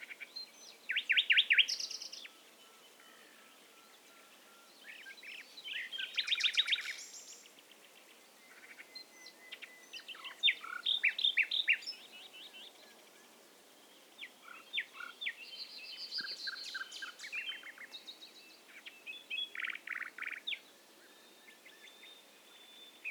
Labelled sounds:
Common Nightingale (Luscinia megarhynchos)
- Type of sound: song